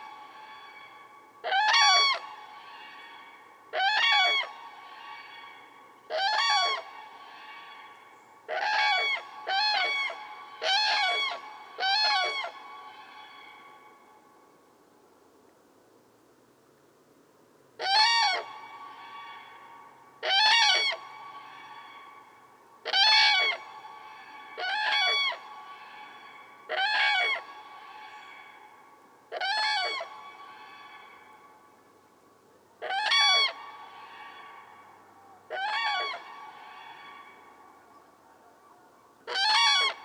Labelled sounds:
Common Crane (Grus grus)
- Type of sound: call